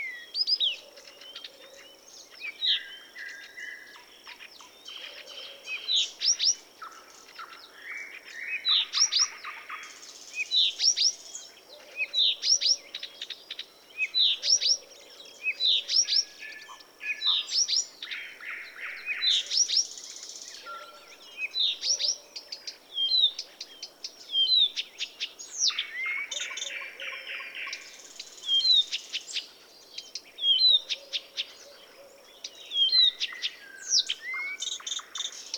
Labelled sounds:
Blyth's Reed Warbler (Acrocephalus dumetorum)